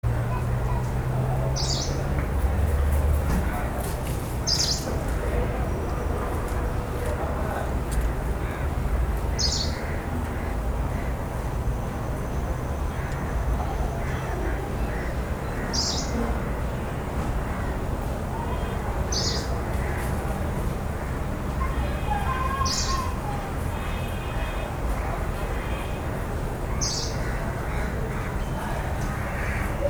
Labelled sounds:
Green Warbler (Phylloscopus nitidus)
- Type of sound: call
- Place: Bardez (near Calangute), North Goa, Goa, India
- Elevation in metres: 10
- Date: 2014-11-16 14:00